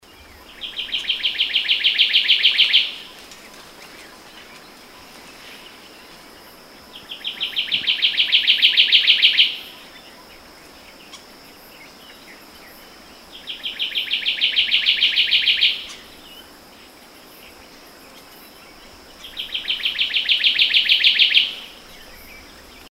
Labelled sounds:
Evergreen Forest Warbler (Bradypterus lopezi)
- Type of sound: song
- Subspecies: camerunensis
- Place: Mount Cameroon, Cameroon
- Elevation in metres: 1500
- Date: 2012-03-27
- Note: lopezi group consisting of lopezi, camerunensis, barakae, and manengubae were considered separate from the mariae group consisting of mariae, usambarae, ufipae, granti, and boultoni